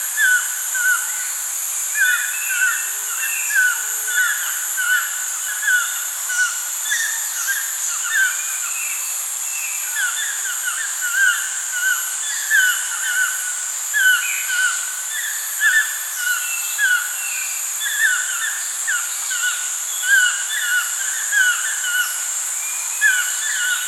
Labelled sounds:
Yellow-throated Toucan (Ramphastos ambiguus)
- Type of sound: call, song
- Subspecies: swainsonii
- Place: Rio Canandé Reserve, Esmeraldas, Ecuador
- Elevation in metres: 300
- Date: 2012-03-20 9:31